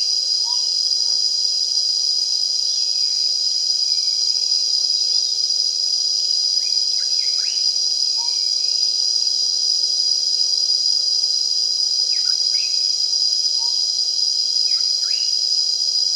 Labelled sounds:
Black-fronted Bushshrike (Chlorophoneus nigrifrons)
- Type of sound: call